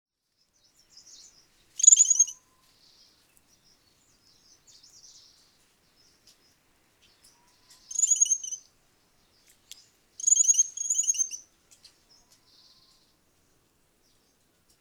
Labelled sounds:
Rufous Sibia (Heterophasia capistrata)
- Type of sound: call
- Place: Cloud's End, Uttarakhand, India
- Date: 2019-04-18 5:54